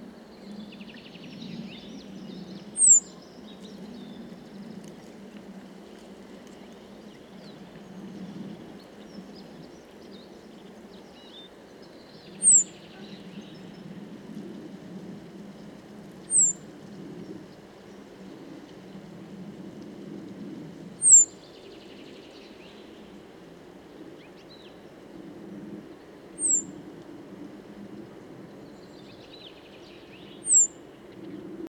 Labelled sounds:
Cirl Bunting (Emberiza cirlus)
- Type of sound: call